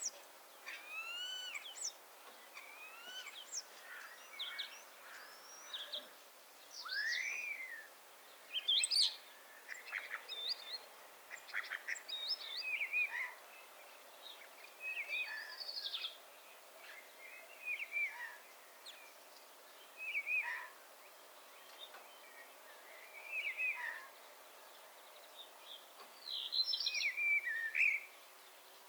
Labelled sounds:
Common Starling (Sturnus vulgaris)
- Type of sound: song